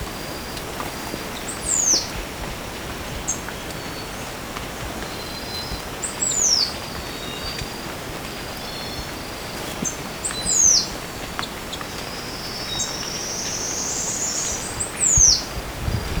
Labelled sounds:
Yellow-throated Tanager (Iridosornis analis)
- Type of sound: song
- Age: adult
- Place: Garcia Trail, Abra Patricia, Peru
- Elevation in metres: 1900
- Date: 2022-11-15 14:00